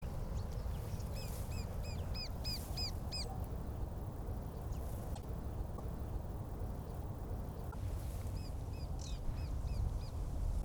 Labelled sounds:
Lesser Spotted Woodpecker (Dryobates minor)
- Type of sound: call
- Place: Novocheboksarsk, gorod Novocheboksarsk, Chuvashia, Russian Federation
- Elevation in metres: 60
- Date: 2013-09-04 08:30